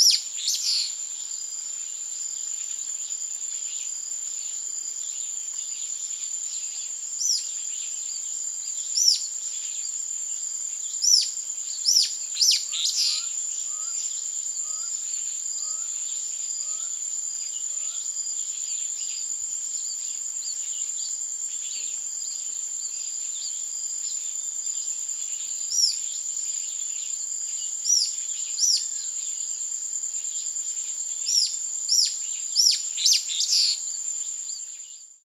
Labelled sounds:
Sulphury Flycatcher (Tyrannopsis sulphurea)
- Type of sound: dawn song